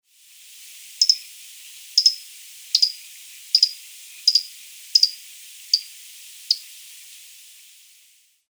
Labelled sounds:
White-throated Treerunner (Pygarrhichas albogularis)
- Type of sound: song
- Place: PN Lago Puelo, Chubut, Argentina